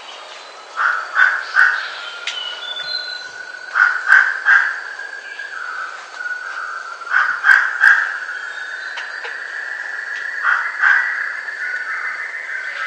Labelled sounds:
Mountain Peacock-Pheasant (Polyplectron inopinatum)
- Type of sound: call